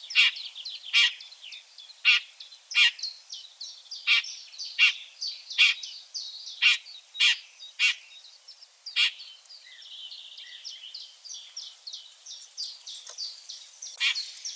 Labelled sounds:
Marsh Warbler (Acrocephalus palustris)